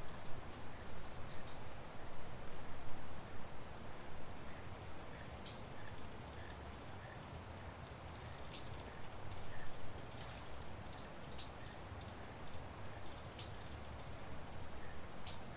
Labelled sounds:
Northern Waterthrush (Parkesia noveboracensis)
- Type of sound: call